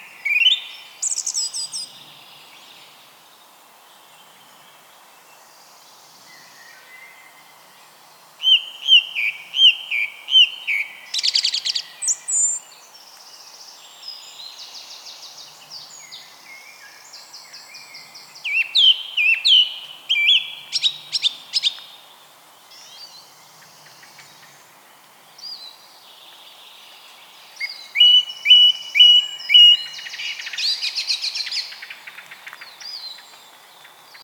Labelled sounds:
Song Thrush (Turdus philomelos)
- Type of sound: song